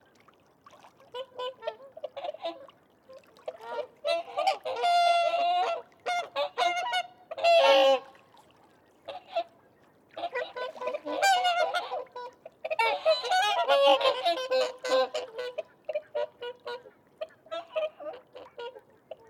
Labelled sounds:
Whooper Swan (Cygnus cygnus)
- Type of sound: call
- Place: Caerlaverock WWT, Dumfries and Galloway, Scotland, United Kingdom
- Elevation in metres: 10
- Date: 2014-12-08 01:00
- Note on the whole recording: small flock at overnight roost